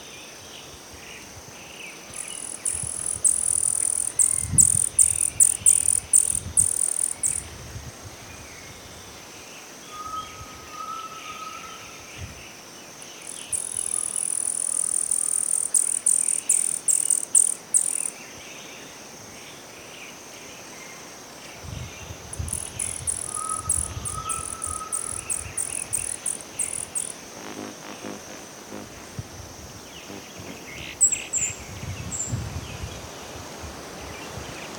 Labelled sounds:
Gilded Sapphire (Hylocharis chrysura)
- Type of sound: call, song
- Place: Estancia Garay Cué, San Alfredo, Concepción, Paraguay
- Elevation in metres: 160
- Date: 2014-09-16 08:30